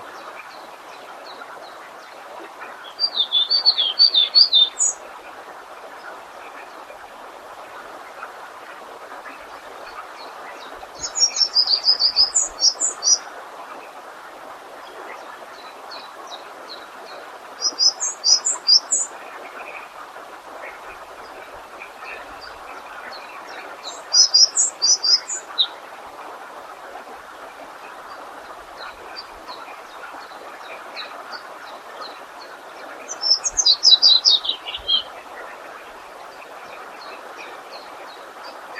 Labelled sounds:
Semicollared Flycatcher (Ficedula semitorquata)